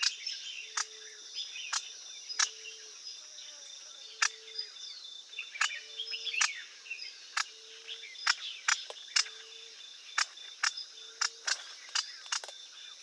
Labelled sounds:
Manchurian Bush Warbler (Horornis canturians)
- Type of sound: call